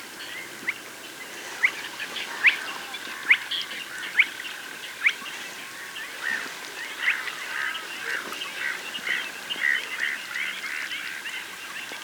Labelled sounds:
Spotted Crake (Porzana porzana)
- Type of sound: song
- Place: Saint-Joachim, Loire-Atlantique, Pays de la Loire, France
- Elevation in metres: 0
- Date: 2019-06-09 01:00